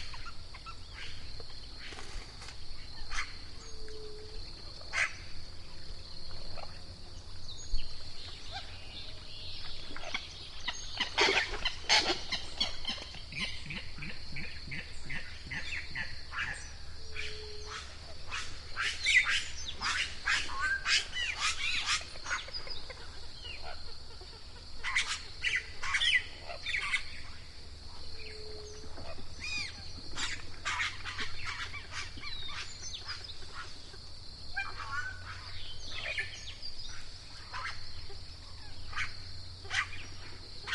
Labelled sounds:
Red-rumped Cacique (Cacicus haemorrhous)